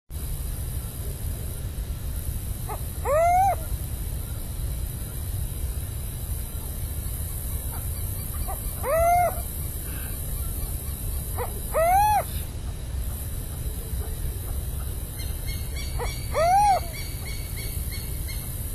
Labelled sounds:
Burrowing Owl (Athene cunicularia)
- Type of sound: song
- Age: adult
- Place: Salto, Nueva Hespérides, Uruguay
- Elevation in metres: 40
- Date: 2013-05-25 18:30